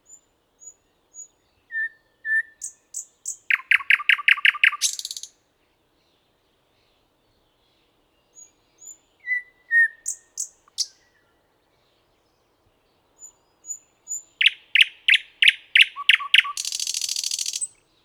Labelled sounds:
Thrush Nightingale (Luscinia luscinia)
- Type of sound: song